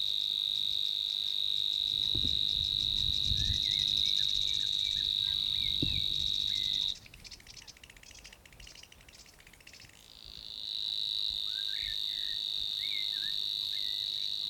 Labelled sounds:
Savi's Warbler (Locustella luscinioides)
- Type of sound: song